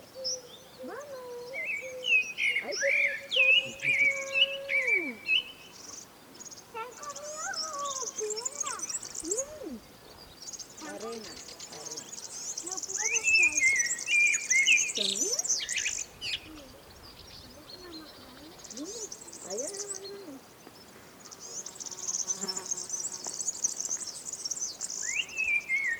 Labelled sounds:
Common Blackbird (Turdus merula)
- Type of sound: song